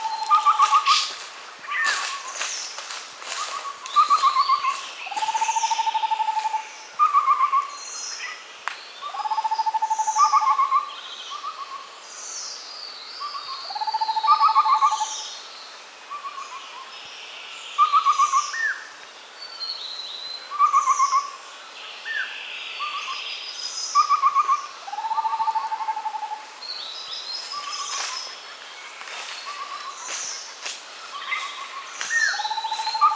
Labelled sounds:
Red-billed Scimitar Babbler (Pomatorhinus ochraceiceps)
- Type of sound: duet, song
- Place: below Sessni camp, EagleNest, India
- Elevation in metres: 900
- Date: 2017-03-05 07:30
- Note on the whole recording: A pair high up in bamboo, along road between Sessni and Khellong at 900m. The barbet-like calls are from White-browed Scimitar-Babbler which was found in the same bamboo